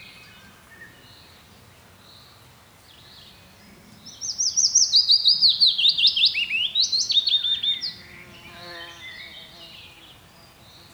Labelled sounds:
Willow Warbler (Phylloscopus trochilus)
- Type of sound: song